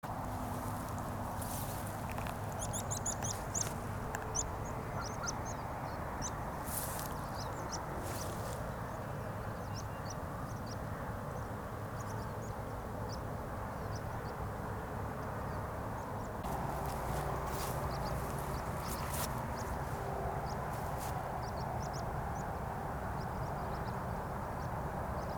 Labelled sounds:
Meadow Pipit (Anthus pratensis)
- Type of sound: flight call
- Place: Cheboksarskiy rayon, Chuvashia, Russian Federation
- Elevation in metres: 80
- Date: 2013-09-08 07:00